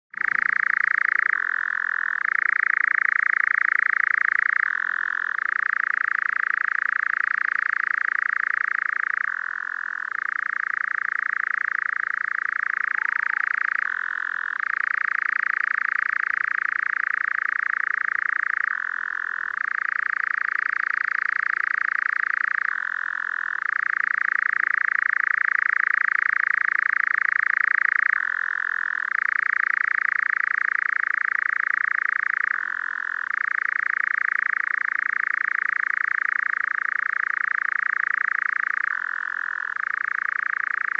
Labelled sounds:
European Nightjar (Caprimulgus europaeus)
- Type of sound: song
- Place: Mohemmet, Skallhult, Brevik Västergötland, Sweden
- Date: 2010-07-22 23:27